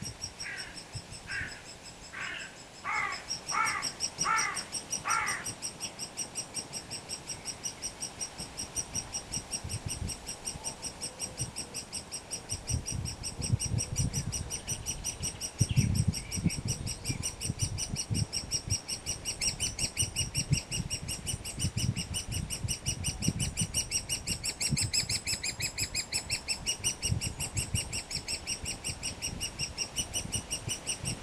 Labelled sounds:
Great Spotted Woodpecker (Dendrocopos major)